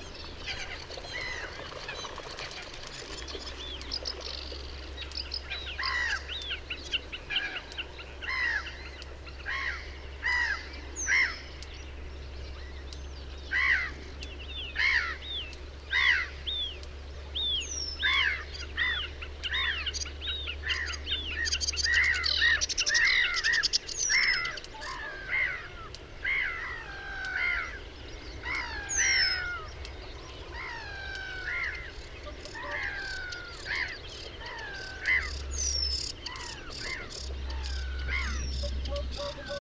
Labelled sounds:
Eurasian Penduline Tit (Remiz pendulinus)
- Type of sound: call